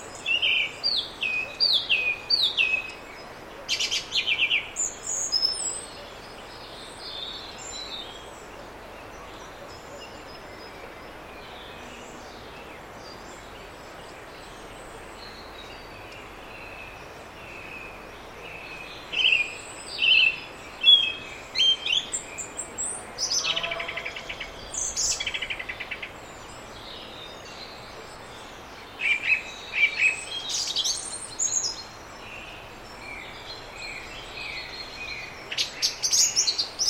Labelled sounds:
Song Thrush (Turdus philomelos)
- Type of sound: song